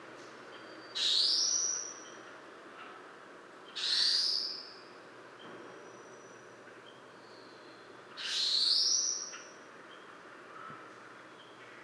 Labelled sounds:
Taiwan Whistling Thrush (Myophonus insularis)
- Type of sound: call